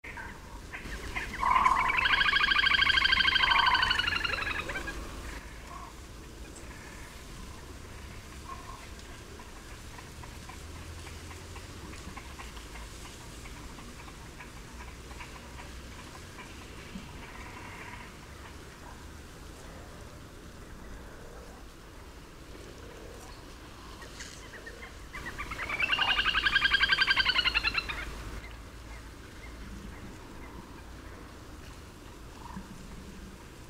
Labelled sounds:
Little Grebe (Tachybaptus ruficollis)
- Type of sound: song
- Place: Paratico, Brescia, Lombardy, Italy
- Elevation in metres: 190
- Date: 2014-03-28 12:30